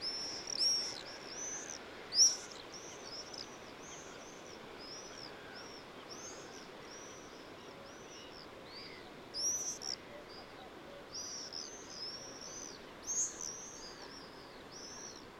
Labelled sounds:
Common Swift (Apus apus)
- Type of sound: flight call
- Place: Hensies, Hainaut, Wallonie, Belgium
- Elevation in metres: 20
- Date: 2020-05-01 10:00
- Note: A flock of 20 birds recorded in windy conditions. HP Filter 750HZ, -6dB. Telinga Pro 5 + H5